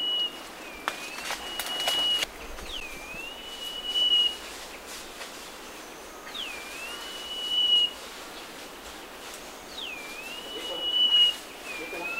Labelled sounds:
Crossley's Vanga (Mystacornis crossleyi)
- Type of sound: song